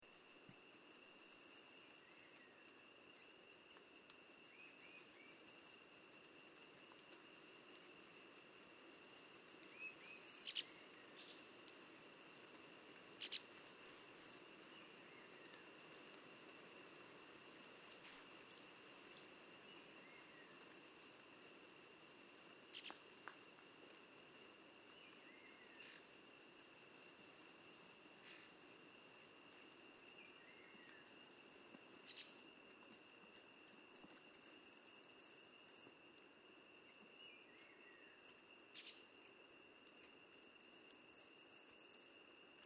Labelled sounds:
Pectoral Sparrow (Arremon taciturnus)
- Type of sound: song
- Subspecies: taciturnus
- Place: Brownsberg, Brokopondo, Suriname
- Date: 2014-03-18 07:30